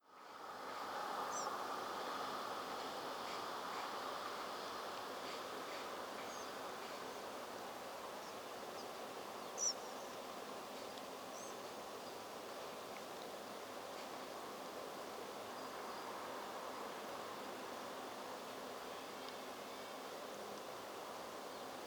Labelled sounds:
European Pied Flycatcher (Ficedula hypoleuca)
- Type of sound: nocturnal flight call
- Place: Tarnos, Landes, Nouvelle-Aquitaine, France
- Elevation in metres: 40
- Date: 2021-09-12 06:06